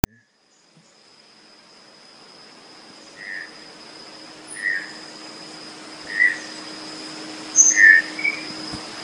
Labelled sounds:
Green-billed Toucan (Ramphastos dicolorus)
- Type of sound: call
- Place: Cocalzinho de Goiás, Goiás, Brazil
- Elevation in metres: 1100
- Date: 2017-03-05 07:30
- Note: Recorded in lowland area, in a fragment of Atlantic Forest of Cocalzinho adjacent to Serra dos Pireneus. The species vocalized in a hillside forest, humid and high, with high presence of Euterpe edulis. It was responding to the playback of Ramphastos Dicolorus, and approached, shutting himself minutes later and not vocalizing anymore. I believe it is this species because its occurrence is dated to the region by WCS, and there is a collection made by J. Hidasi in 1970 near the capital Goiânia. It is a new documentation for the region with real proof, although there are reports of this species in the locality